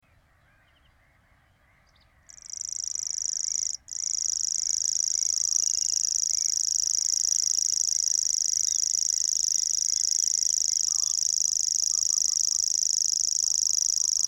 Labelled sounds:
Common Grasshopper Warbler (Locustella naevia)
- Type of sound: song
- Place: Kærupholme, Frøstrup, Thisted Municipality, North Denmark Region, Denmark
- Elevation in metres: 0
- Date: 2016-05-07 00:30